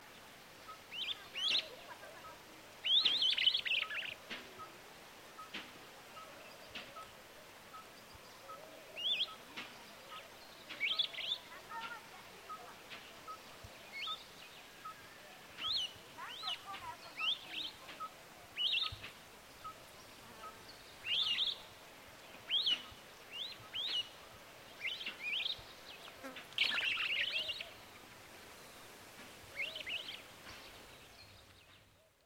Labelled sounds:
Lesser Blue-eared Starling (Lamprotornis chloropterus)
- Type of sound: flight call, song
- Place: Monwadin, Centre, Burkina Faso
- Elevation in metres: 340
- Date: 2017-10-24 13:30
- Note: A group of about 6 birds seated in a small tree and then flying off